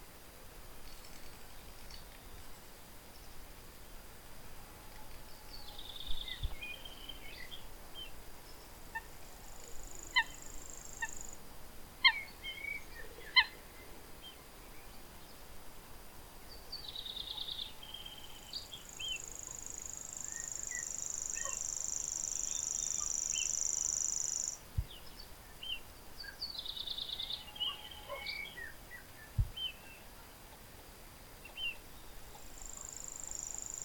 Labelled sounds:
Common Grasshopper Warbler (Locustella naevia)
- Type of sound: song